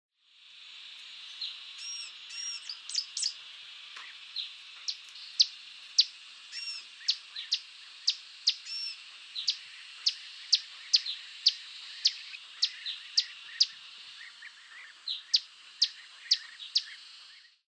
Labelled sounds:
Tawny-flanked Prinia (Prinia subflava)
- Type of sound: call
- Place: Kurisa Moya, Tzaneen, Limpopo, South Africa
- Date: 2013-02-04 17:00